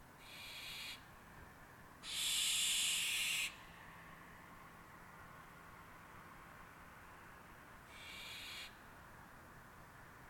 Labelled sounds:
Western Barn Owl (Tyto alba)